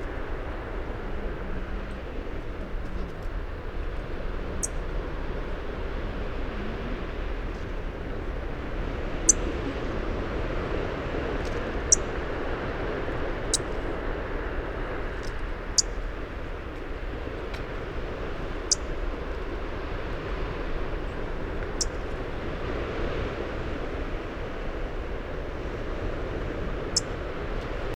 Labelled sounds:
Orange-crowned Warbler (Leiothlypis celata)
- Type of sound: call